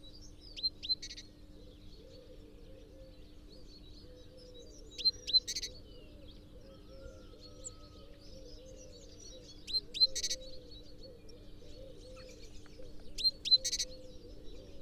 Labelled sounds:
Great Tit (Parus major)
- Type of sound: call